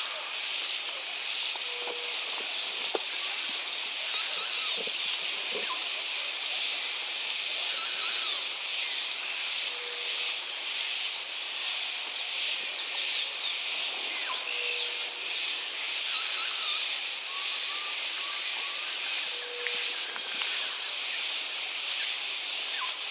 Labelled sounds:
Yellow-browed Sparrow (Ammodramus aurifrons)
- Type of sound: song